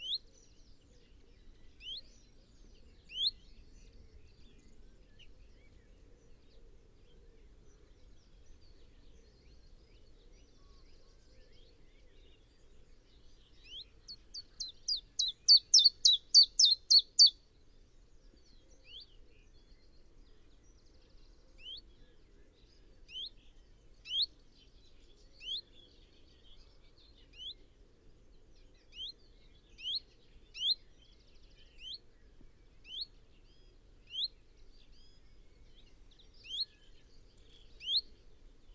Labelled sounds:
Common Chiffchaff (Phylloscopus collybita)
- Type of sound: call